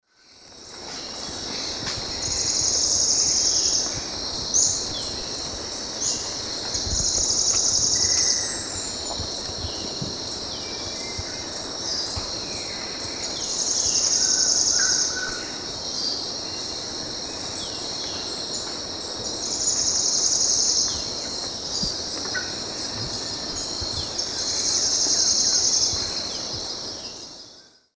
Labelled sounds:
Grey-mantled Wren (Odontorchilus branickii)
- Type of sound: song
- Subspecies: branickii
- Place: Napo: 3 km NW Guagua Sumaco, Ecuador
- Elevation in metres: 1260
- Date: 2002-02-18